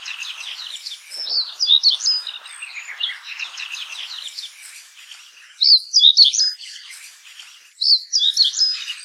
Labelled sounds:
Common Reed Bunting (Emberiza schoeniclus)
- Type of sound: song
- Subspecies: witherbyi
- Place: Vauvert, Gard, Languedoc-Roussillon, France
- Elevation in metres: 0
- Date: 2017-05-12 06:30